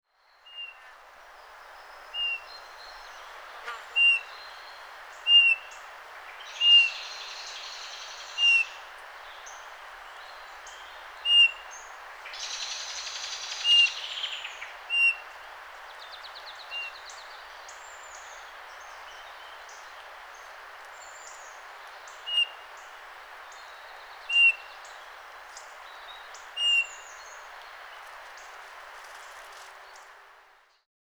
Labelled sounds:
Eurasian Bullfinch (Pyrrhula pyrrhula)
- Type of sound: call
- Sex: male
- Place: Grimault, Yonne, Burgandy, France
- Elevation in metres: 190
- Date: 2006-04-03